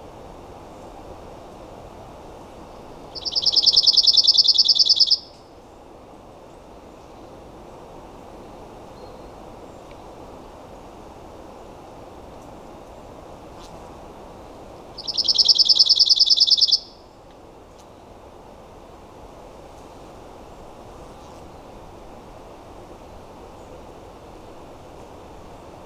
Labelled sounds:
Cirl Bunting (Emberiza cirlus)
- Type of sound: song